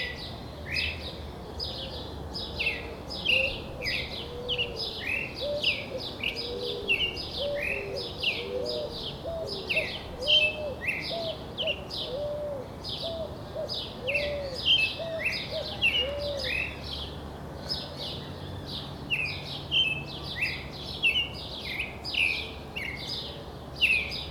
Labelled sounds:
Creamy-bellied Thrush (Turdus amaurochalinus)
- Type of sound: song